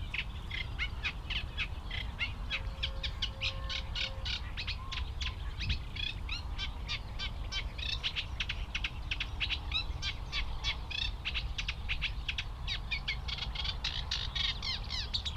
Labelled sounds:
Eurasian Reed Warbler (Acrocephalus scirpaceus)
- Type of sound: song